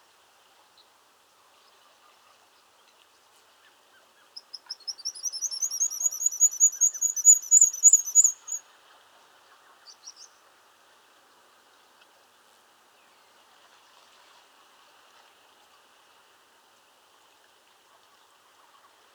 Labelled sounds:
Black Guillemot (Cepphus grylle)